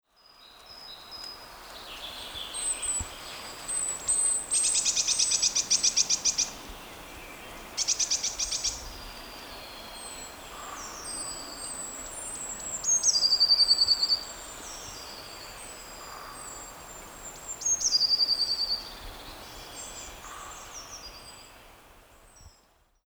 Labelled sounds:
Eurasian Blue Tit (Cyanistes caeruleus)
- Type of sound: alarm call, song
- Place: Naturpark Stromberg-Heuchelberg, Baden-Württemberg, Germany
- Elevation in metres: 360
- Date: 2015-03-15
- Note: Burst of alarm as Northern Goshawk (in straight flight high above forest) appears. High pitched alarm calls might be from different species. Deciduous forest, late morning